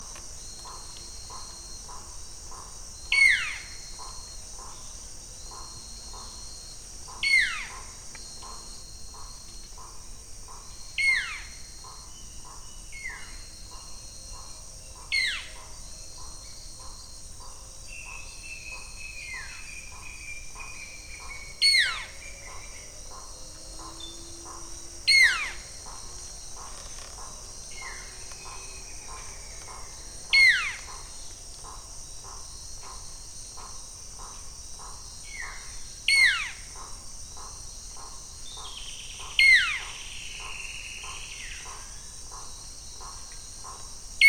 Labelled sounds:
Buff-throated Woodcreeper (Xiphorhynchus guttatus)
- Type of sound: call
- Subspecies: eytoni
- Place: Rio Cristalino Jungle Lodge, Mato Grosso, Brazil
- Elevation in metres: 200
- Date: 2005-07-24 17:45
- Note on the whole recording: ID certainty 90%. (Archiv. tape 374 side B track 35 seq. A)